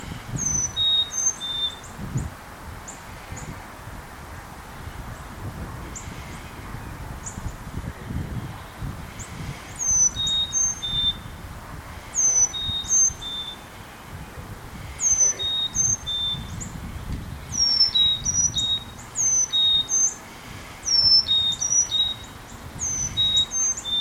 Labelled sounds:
Carolina Chickadee (Poecile carolinensis)
- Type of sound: duet, song
- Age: adult
- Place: Green Township (near Cincinnati), Hamilton County, Ohio, United States
- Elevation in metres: 260
- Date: 2023-02-08 10:54
- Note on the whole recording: A small group of birds moving through a narrow corridor of deciduous trees with moderate woody understory on either side of a paved walking path